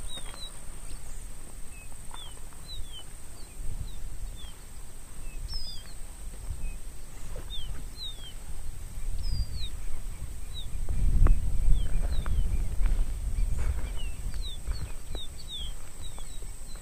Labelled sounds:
Rufous-rumped Seedeater (Sporophila hypochroma)
- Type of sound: song